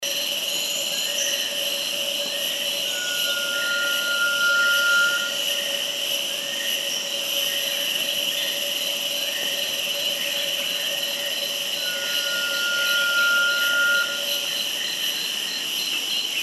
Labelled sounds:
Blue-banded Pitta (Erythropitta arquata)
- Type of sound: song
- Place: Kubah National Park, waterfall trail, Sarawak, Malaysia
- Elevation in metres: 340
- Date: 2014-02-19 09:24
- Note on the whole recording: Same individual as on XC170273 giving a long call series from about 8m off the ground